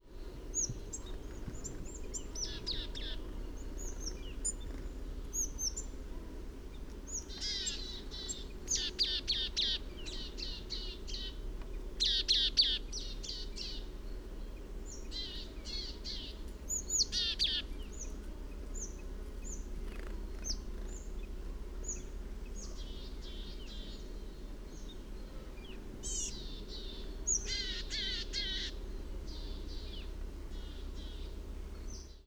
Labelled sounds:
Willow Tit (Poecile montanus)
- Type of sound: call
- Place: Sönnerstgrundet, Umeå, Västerbottens län, Sweden
- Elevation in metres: 0
- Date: 2018-07-09 06:00